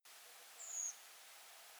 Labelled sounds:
Redwing (Turdus iliacus)
- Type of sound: call, flight call, nocturnal flight call
- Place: Beaucamps-Ligny, Nord, Hauts-de-France, France
- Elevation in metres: 40
- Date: 2020-04-05 01:09